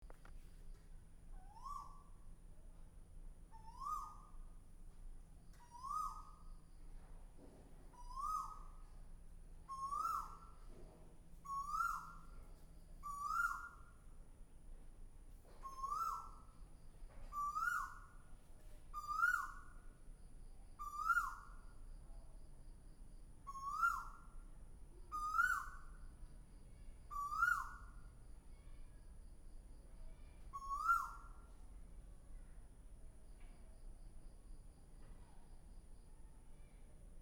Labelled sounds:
Asian Koel (Eudynamys scolopaceus)
- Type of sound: call
- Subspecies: malayanus
- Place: Port Dixon Howes, Malaysia
- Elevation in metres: 30
- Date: 2011-01-27 19:50
- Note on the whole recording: probably at its roost site. Already dark